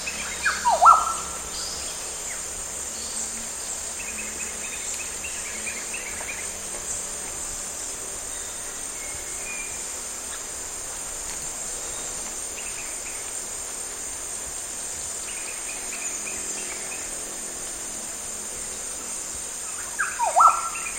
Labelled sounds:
Dusky-brown Oriole (Oriolus phaeochromus)
- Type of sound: song
- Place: Weda, Central Halmahera, North Maluku, Indonesia
- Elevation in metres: 200
- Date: 2013-09-16 09:00